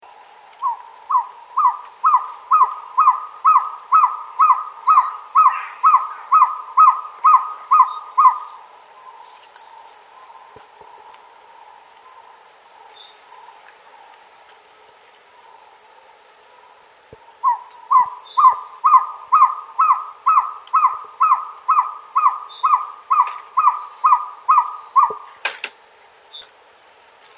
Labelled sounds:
African Barred Owlet (Glaucidium capense)
- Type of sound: song
- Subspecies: scheffleri
- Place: Arabuko-Sokoke Forest, Kenya
- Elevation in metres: 60
- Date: 2009-07-02